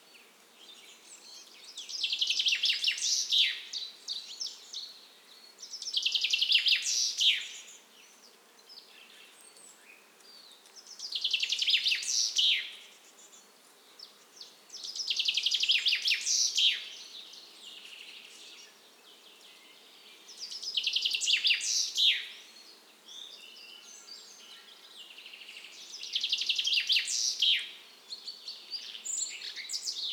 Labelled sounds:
Common Chaffinch (Fringilla coelebs)
- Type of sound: song